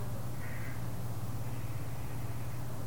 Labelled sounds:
Eurasian Magpie (Pica pica)
- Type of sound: alarm call, call
- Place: Amersfoort, Graaf Janlaan, Utrecht, Netherlands
- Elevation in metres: 10
- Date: 2019-03-04 20:30